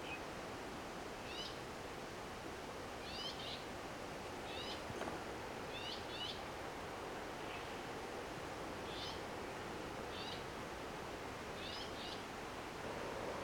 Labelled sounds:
Vanikoro White-eye (Zosterops gibbsi)
- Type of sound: call